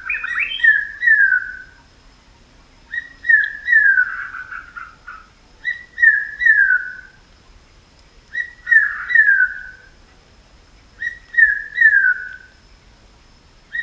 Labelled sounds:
Olive Long-tailed Cuckoo (Cercococcyx olivinus)
- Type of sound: song